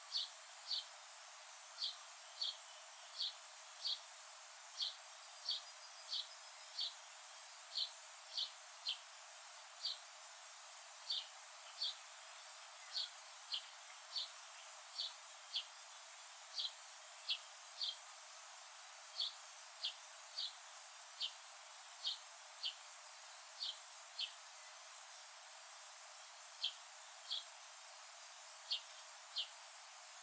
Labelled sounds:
Eurasian Tree Sparrow (Passer montanus)